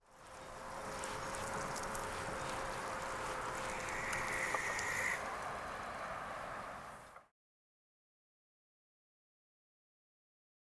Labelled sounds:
Western Barn Owl (Tyto alba)
- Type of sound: alarm call, call, flight call, nocturnal flight call
- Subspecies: guttata
- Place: Camping Boersberg (near Doorwerth), Renkum, Gelderland, Netherlands
- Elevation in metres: 40
- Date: 2023-03-22 20:15